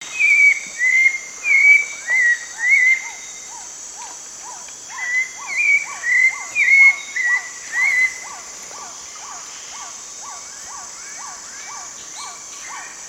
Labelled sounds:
Hauxwell's Thrush (Turdus hauxwelli)
- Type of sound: song
- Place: Uarini, State of Amazonas, Brazil
- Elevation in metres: 40
- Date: 2018-04-04 07:30